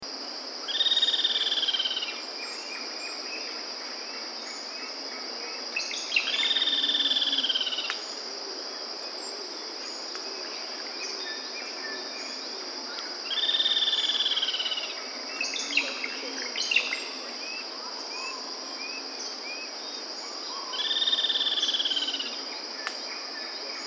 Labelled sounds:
Cinnamon-banded Kingfisher (Todiramphus australasia)
- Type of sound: song
- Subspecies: australasia
- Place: Sumba: forest patch in eastern Sumba, Indonesia
- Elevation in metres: 480
- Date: 2012-08-13 07:50